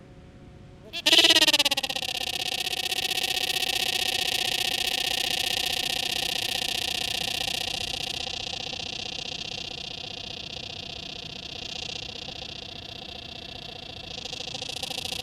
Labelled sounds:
Grey Petrel (Procellaria cinerea)
- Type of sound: song